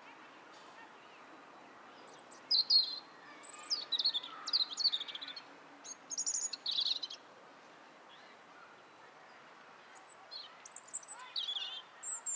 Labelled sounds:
European Robin (Erithacus rubecula)
- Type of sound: song